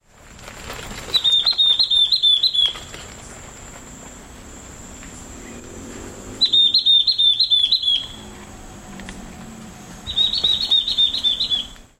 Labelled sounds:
Ferruginous-backed Antbird (Myrmoderus ferrugineus)
- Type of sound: song
- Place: Rio Grande forest reserve, Bolívar, Venezuela
- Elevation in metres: 160
- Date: 2015-02-08 16:30